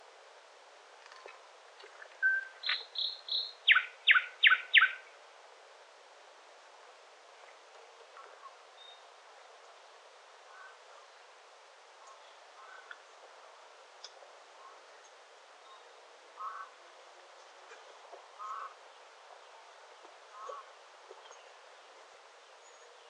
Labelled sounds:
Thrush Nightingale (Luscinia luscinia)
- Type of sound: song
- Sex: male
- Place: Lelystad, Lelystad, Flevoland, Netherlands
- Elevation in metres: 0
- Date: 2022-05-24 22:55
- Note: bird slowly starting up at 22:55 hours